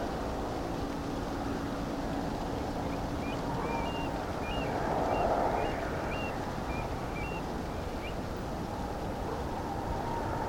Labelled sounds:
Eurasian Stone-curlew (Burhinus oedicnemus)
- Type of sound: nocturnal flight call
- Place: Mouroux, Seine-et-Marne, Île-de-France, France
- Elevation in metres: 140
- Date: 2022-10-30 23:00